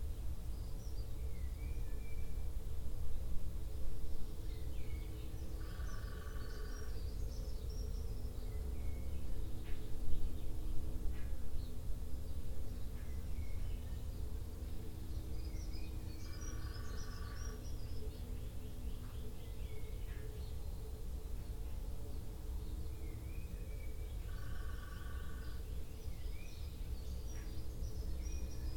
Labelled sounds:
Lesser Spotted Woodpecker (Dryobates minor)
- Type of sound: drumming